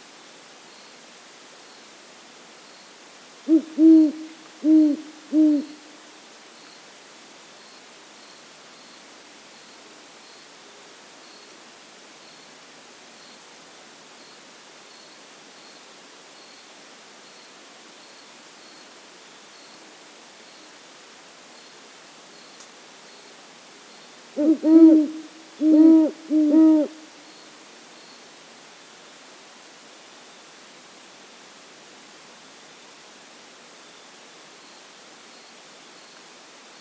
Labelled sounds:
Great Horned Owl (Bubo virginianus)
- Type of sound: song